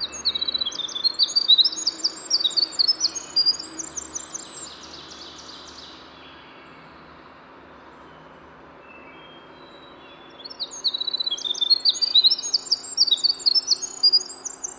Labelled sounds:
Winter Wren (Troglodytes hiemalis)
- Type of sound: song